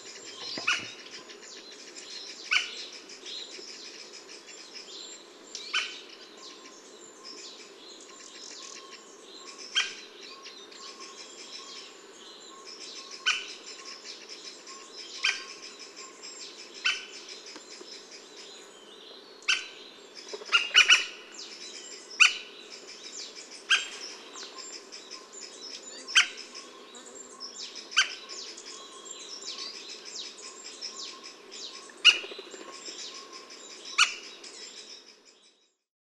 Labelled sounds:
Scaly-bellied Woodpecker (Picus squamatus)
- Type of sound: call